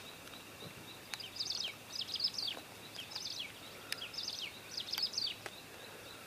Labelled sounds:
Black-throated Saltator (Saltatricula atricollis)
- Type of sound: song
- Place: Parque Estadual da Serra Dourada, Mossâmedes, Goiás, Brazil
- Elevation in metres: 950
- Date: 2023-12-23 8:36